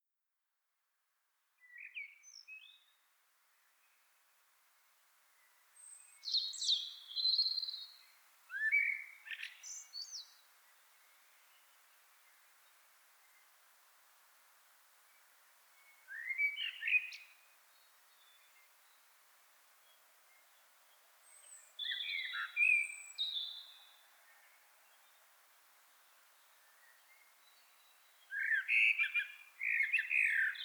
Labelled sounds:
Common Blackbird (Turdus merula)
- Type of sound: dawn song
- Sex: male
- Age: adult
- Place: Essen-Werden, Ruhrgebiet, Nordrhein-Westfalen, Germany
- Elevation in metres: 100
- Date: 2018-03-31 05:40
- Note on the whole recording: 77 - ÄA14